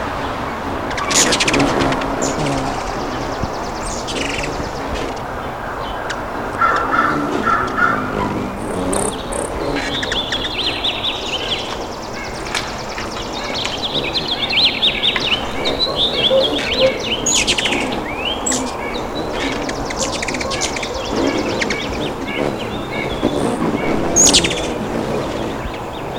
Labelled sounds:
Ruby-throated Hummingbird (Archilochus colubris)
- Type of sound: call
- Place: Michigan, Waterloo SRA, United States
- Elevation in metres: 280
- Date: 2007-06-13